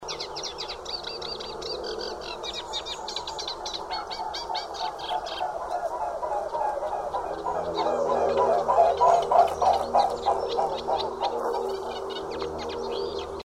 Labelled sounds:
Mute Swan (Cygnus olor)
- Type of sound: wingbeats
- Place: Friesche Veen, Groningen, Netherlands
- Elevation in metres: 0
- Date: 2011-06-15 11:00